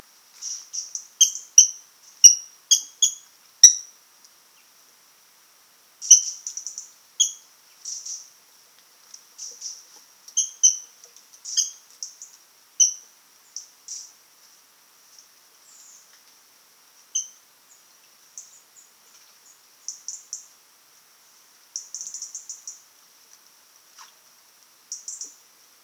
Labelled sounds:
Water Rail (Rallus aquaticus)
- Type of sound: alarm call, call, short calls
- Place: Armorique Natural Regional Park (near Ouessant), Finistère, Bretagne, France
- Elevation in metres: 30
- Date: 2021-11-11 08:00